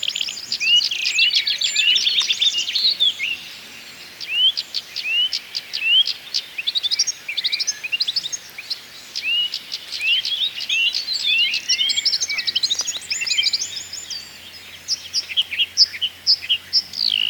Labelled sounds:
Blyth's Reed Warbler (Acrocephalus dumetorum)
- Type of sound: song